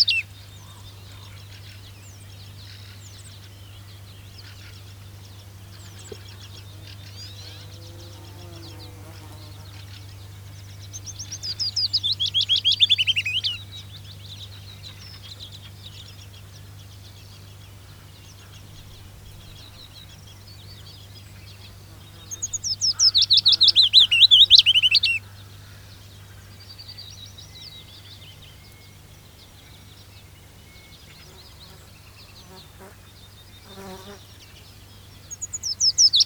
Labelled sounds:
Willow Warbler (Phylloscopus trochilus)
- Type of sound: song